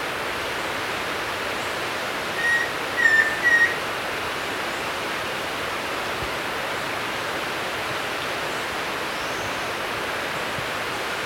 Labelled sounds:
White-bellied Antpitta (Grallaria hypoleuca)
- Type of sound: song